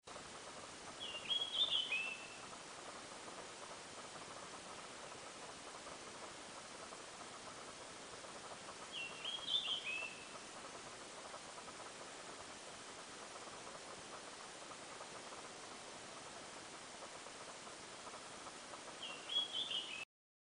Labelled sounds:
Dusky Fulvetta (Schoeniparus brunneus)
- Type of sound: song
- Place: Yaan Shi, Sichuan Sheng, China
- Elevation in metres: 1300
- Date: 2015-03-14 19:00
- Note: shaky noise from faulted recording equipment